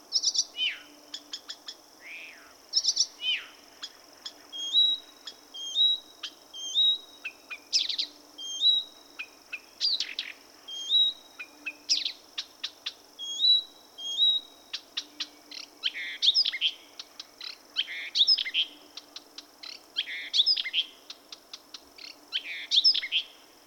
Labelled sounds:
Blyth's Reed Warbler (Acrocephalus dumetorum)